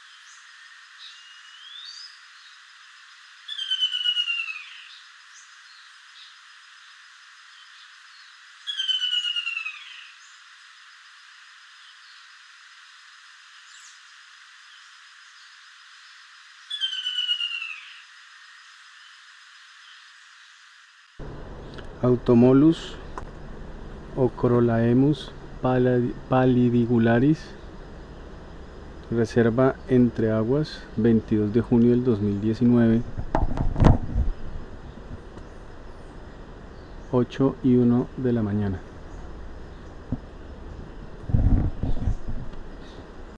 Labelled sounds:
Buff-throated Foliage-gleaner (Automolus ochrolaemus)
- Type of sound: song